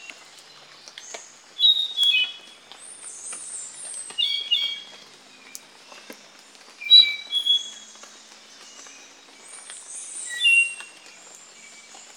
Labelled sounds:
Speckled Nightingale-Thrush (Catharus maculatus)
- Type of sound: song
- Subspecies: maculatus
- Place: Milpe Garden, Ecuador
- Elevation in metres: 400
- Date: 2017-10-31 07:00